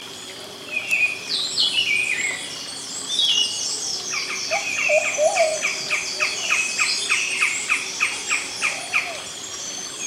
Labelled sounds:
White-crowned Tapaculo (Scytalopus atratus)
- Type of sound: song
- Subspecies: nigricans
- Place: Finca Monteverde at Olinda II, Merida, Venezuela
- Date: 2000-07-27 08:00
- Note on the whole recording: ID certainty 100%. (Archiv. tape 113 side A track 26 seq. A)